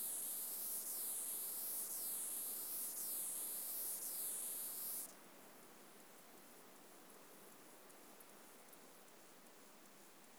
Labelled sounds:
Stripe-winged Grasshopper (Stenobothrus lineatus)
- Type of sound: calling song